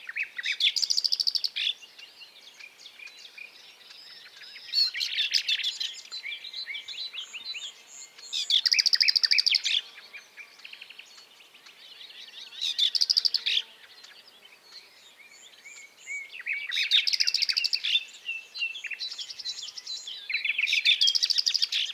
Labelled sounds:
Common Whitethroat (Curruca communis)